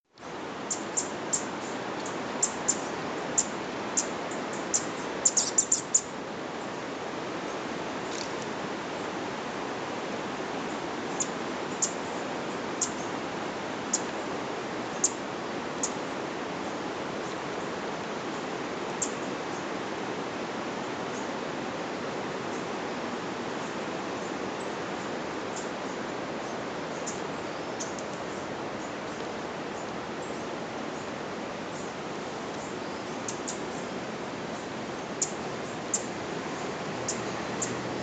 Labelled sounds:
Golden-crowned Warbler (Basileuterus culicivorus)
- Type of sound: call
- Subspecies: austerus
- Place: Santa María, Boyacá, Colombia
- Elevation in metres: 1000
- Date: 2016-07-03 14:30
- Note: Volantones alimentados por sus padres/Chicks fed by their parents